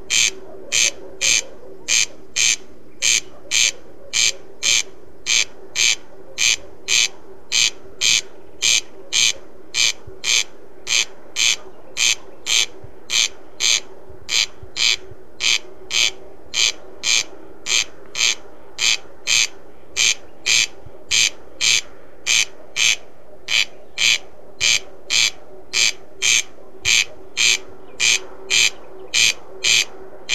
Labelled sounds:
Corn Crake (Crex crex)